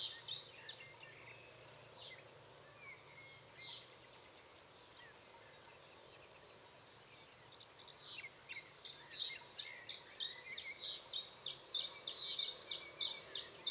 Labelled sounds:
Common Chiffchaff (Phylloscopus collybita)
- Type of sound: song